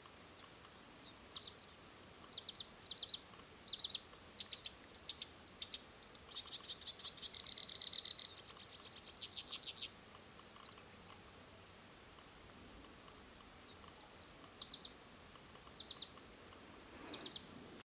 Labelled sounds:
Black-browed Reed Warbler (Acrocephalus bistrigiceps)
- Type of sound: song